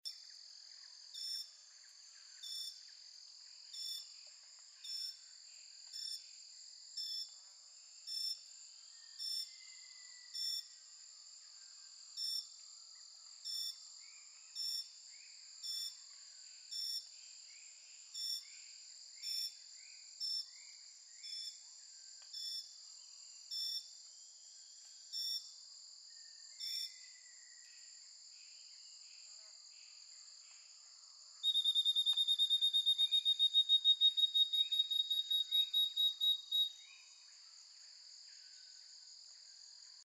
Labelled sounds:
Wing-banded Wren (Microcerculus bambla)
- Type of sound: song
- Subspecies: bambla
- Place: Saül, French Guiana
- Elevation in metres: 220
- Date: 2010-10-27 7:47